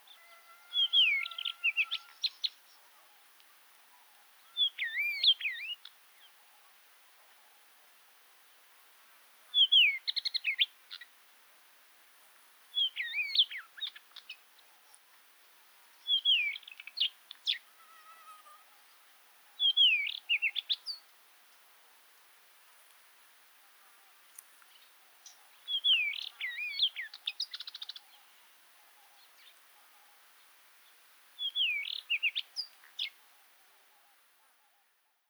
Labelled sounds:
Black Scrub Robin (Cercotrichas podobe)
- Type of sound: song